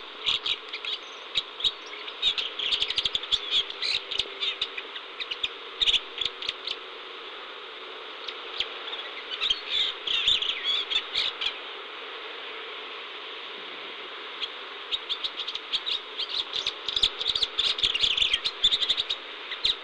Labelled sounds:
Marsh Warbler (Acrocephalus palustris)
- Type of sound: warble